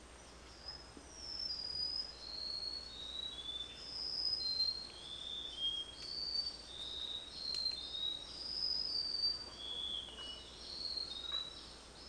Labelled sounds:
Golden-bellied Gerygone (Gerygone sulphurea)
- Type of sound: song
- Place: Kuala Selangor Nature Park (near Kuala Selangor), Selangor, Malaysia
- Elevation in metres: 10
- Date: 2020-03-03 13:00